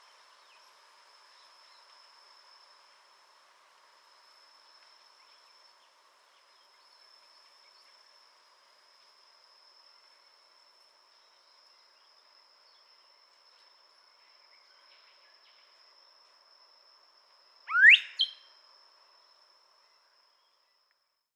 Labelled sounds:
Whistling Fruit Dove (Ptilinopus layardi)
- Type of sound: song